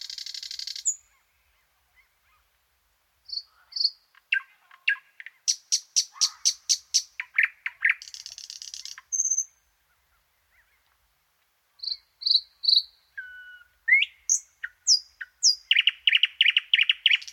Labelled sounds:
Thrush Nightingale (Luscinia luscinia)
- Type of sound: song